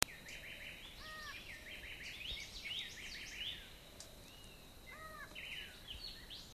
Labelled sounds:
Variable Antshrike (Thamnophilus caerulescens)
- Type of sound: Call of female
- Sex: female
- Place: Urpuma, Sandillani, PNN Cotapata, La Paz, Bolivia
- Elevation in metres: 1950